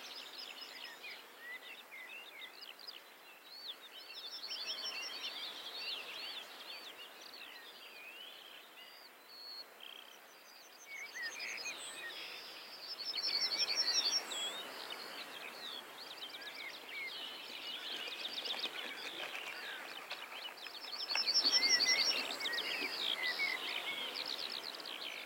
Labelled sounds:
Eurasian Skylark (Alauda arvensis)
- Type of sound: song